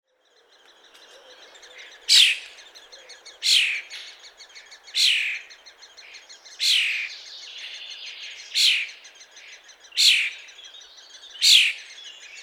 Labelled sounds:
Common Starling (Sturnus vulgaris)
- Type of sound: call, hatchling or nestling
- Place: Gmina Iłowo-Osada (near Iłowo-Osada), działdowski, warmińsko-mazurskie, Poland
- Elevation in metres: 170
- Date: 2014-05-24 08:00